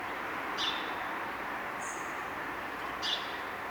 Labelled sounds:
Common Blackbird (Turdus merula)
- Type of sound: flight call
- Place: Valencia city, Comunidad Valenciana, Spain
- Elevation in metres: 10
- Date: 2020-03-26 07:27
- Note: Recorded within the city. Unedited